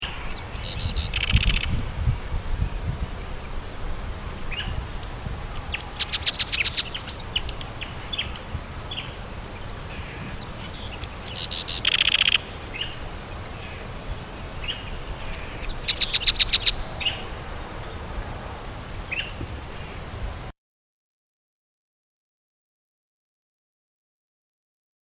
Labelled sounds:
Grass Wren (Cistothorus platensis)
- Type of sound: song
- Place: Mex, Edomex, Volcano de Toluca, North side, Mexico
- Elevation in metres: 2800
- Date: 2011-06-12